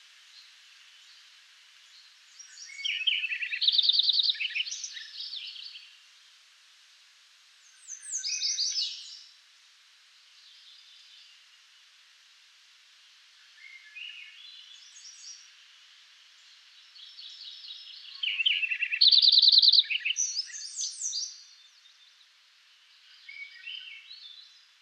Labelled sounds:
Lincoln's Sparrow (Melospiza lincolnii)
- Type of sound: song